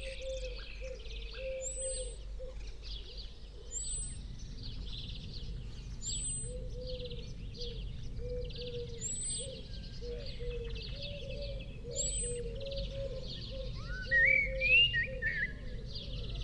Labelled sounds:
Common Blackbird (Turdus merula)
- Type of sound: song